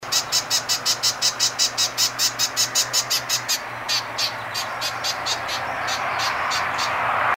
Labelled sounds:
White-eyed Vireo (Vireo griseus)
- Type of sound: alarm call
- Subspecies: griseus
- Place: Black Oak Ridge Trail, Oak Ridge, Tennessee, United States
- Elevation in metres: 150
- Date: 2012-06-10